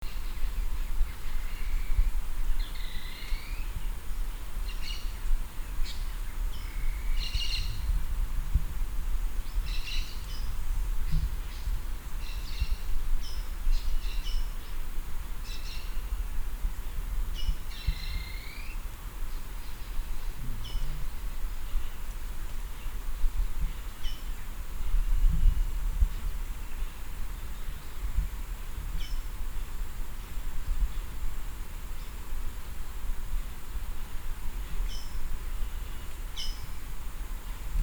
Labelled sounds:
Johannes's Tody-Tyrant (Hemitriccus iohannis)
- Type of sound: call
- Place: Ramal Seringal Cachoeira, Xapuri, Acre, Brazil
- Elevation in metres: 260
- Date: 2013-06-26 07:30